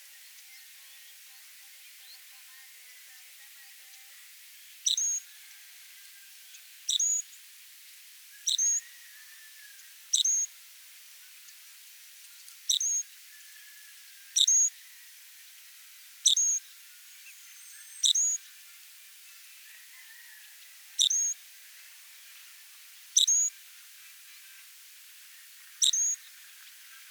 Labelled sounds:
Loggerhead Shrike (Lanius ludovicianus)
- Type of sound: song